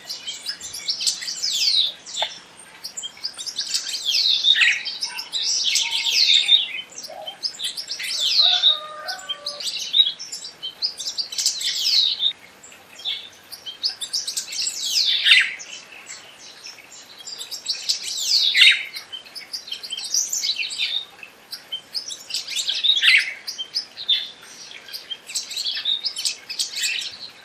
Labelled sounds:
Purple-throated Euphonia (Euphonia chlorotica)
- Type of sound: song
- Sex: male
- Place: Reserva do Setor Sítio de Recreio Caraíbas-Goiânia, Goiás, Brazil
- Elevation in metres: 750
- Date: 2019-04-23 10:09